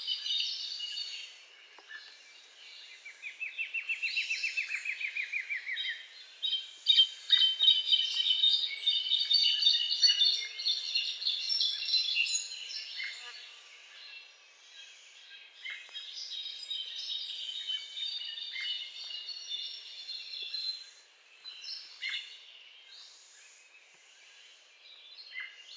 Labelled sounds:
Ivory-billed Woodcreeper (Xiphorhynchus flavigaster)
- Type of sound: song